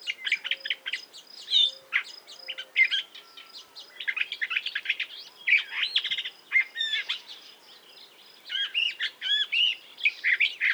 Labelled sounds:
Crissal Thrasher (Toxostoma crissale)
- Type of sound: song